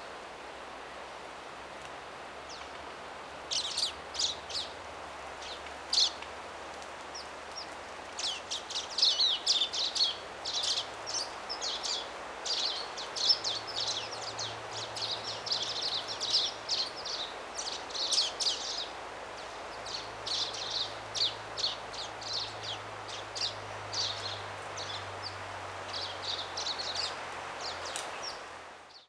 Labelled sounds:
Mauritius Grey White-eye (Zosterops mauritianus)
- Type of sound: call